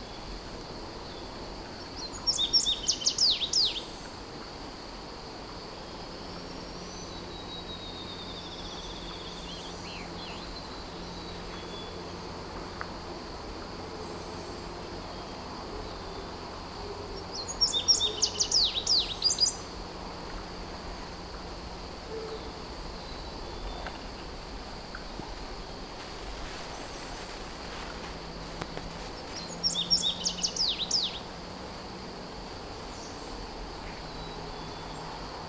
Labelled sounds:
Indigo Bunting (Passerina cyanea)
- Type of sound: song